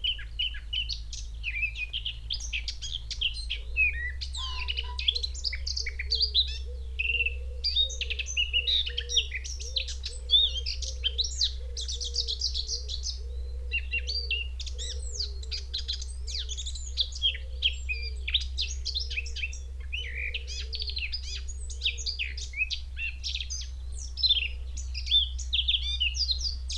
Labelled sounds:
Eurasian Blackcap (Sylvia atricapilla)
- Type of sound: song